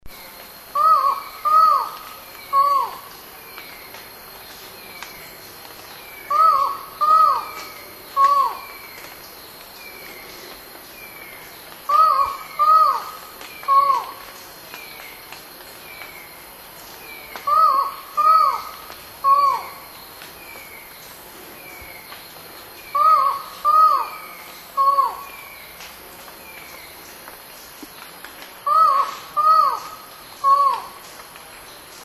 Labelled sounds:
Buckley's Forest Falcon (Micrastur buckleyi)
- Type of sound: call
- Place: Wildsumaco, 5km NW Guagua Sumaco, Napo, Ecuador
- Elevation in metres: 1400
- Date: 2009-02-06 16:43